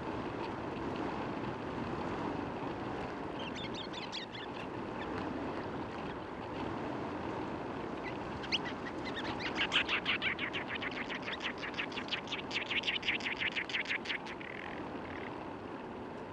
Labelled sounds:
Sanderling (Calidris alba)
- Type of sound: song
- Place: Barrow, North Slope Borough, Alaska, United States
- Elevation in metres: 0
- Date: 2017-06-13 19:25
- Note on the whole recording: Song ??